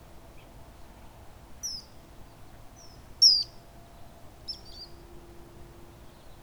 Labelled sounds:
Common Kingfisher (Alcedo atthis)
- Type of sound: flight call
- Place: Gmina Pilzno (near Dobrków), Dębica County, Podkarpackie Voivodeship, Poland
- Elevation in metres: 200
- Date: 2022-08-06 05:00